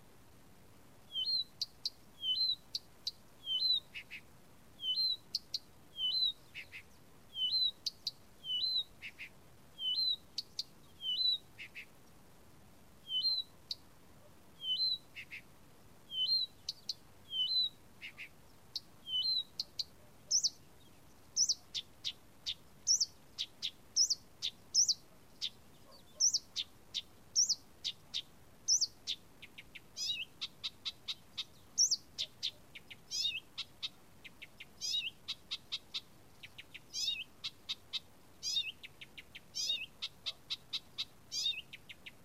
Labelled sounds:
Blyth's Reed Warbler (Acrocephalus dumetorum)
- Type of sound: song